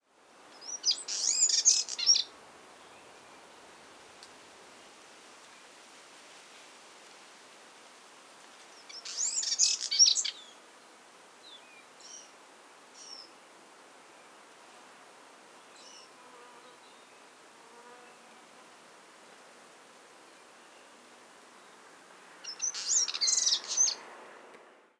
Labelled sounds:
Reunion Stonechat (Saxicola tectes)
- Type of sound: song
- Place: Bébour, Saint-Benoît, France
- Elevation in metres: 1400
- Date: 2017-10-09 13:00